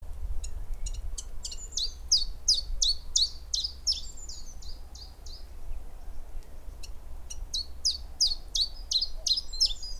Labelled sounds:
Common Chiffchaff (Phylloscopus collybita)
- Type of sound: song
- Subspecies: menzbieri
- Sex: male
- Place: Cəngəmiran, Lerik, Ardabil Province, Azerbaijan
- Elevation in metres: 1100
- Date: 2019-04-03 10:00